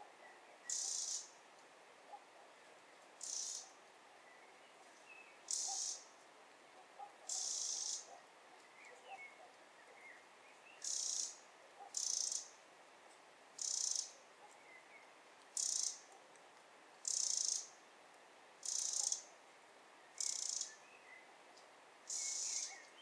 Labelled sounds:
Eurasian Wren (Troglodytes troglodytes)
- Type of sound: call